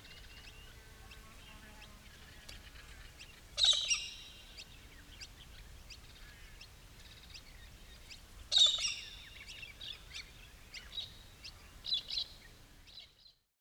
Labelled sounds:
Galah (Eolophus roseicapilla)
- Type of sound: call